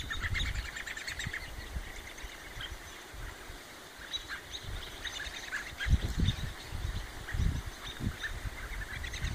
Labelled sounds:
American Robin (Turdus migratorius)
- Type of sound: call
- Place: Silver City, Grant County, New Mexico, United States
- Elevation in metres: 1800
- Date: 2015-10-25 09:30